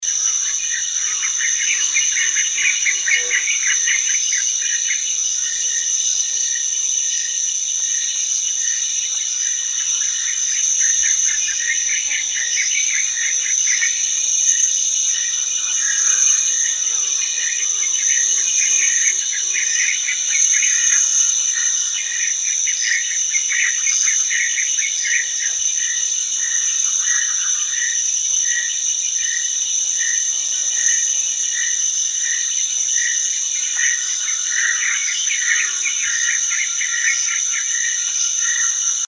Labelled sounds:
Yellow-whiskered Greenbul (Eurillas latirostris)
- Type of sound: song
- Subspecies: latirostris
- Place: Korup National Park, Cameroon
- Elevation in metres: 300
- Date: 2012-03-29